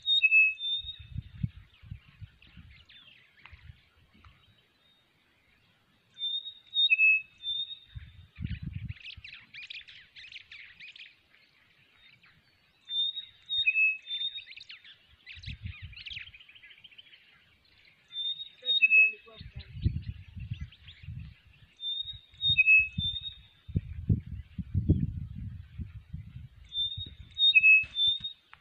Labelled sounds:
Rosy-patched Bushshrike (Telophorus cruentus)
- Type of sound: song